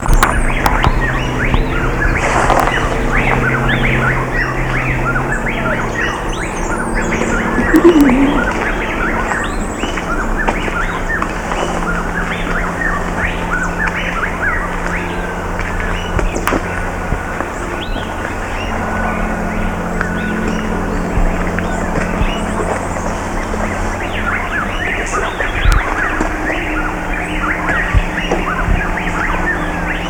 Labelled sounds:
Plain-tailed Wren (Pheugopedius euophrys)
- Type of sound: duet, song
- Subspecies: longipes
- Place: Ecuador Parque Nacional Podocarpus, sector Cajanuma, Loja, Ecuador
- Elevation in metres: 3000
- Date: 1996-11-15